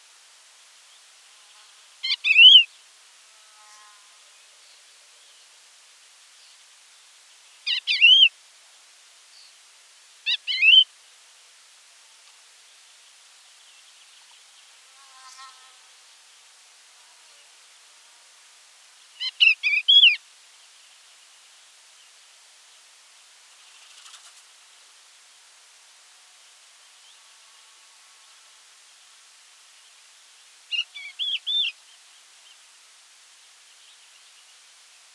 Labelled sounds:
Thekla's Lark (Galerida theklae)
- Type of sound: call, flight call, imitation
- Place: Tudela (near Ablitas), Navarra, Navarra, Spain
- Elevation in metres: 380
- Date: 2018-07-03 07:00